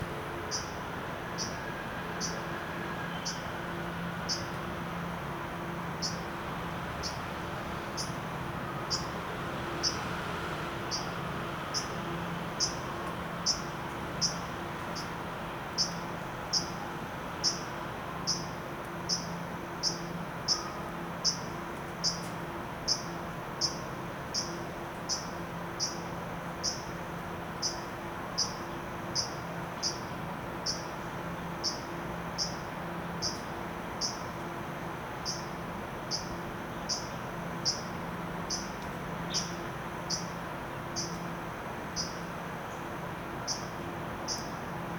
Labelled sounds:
Arctic Warbler (Phylloscopus borealis)
- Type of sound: call
- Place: Taiwan, Nantou County, Taiwan Province
- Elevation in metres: 260
- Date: 2021-01-11 08:54